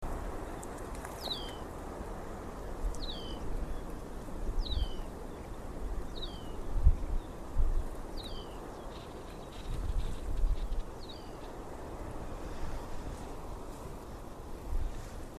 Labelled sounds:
Tawny Pipit (Anthus campestris)
- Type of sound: flight song
- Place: Planalto da Mourela, Montalegre, Vila Real, Portugal
- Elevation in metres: 1300
- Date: 2019-06-15 15:05